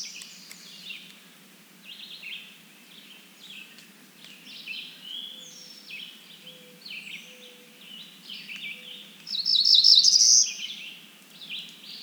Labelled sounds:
Cerulean Warbler (Setophaga cerulea)
- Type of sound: song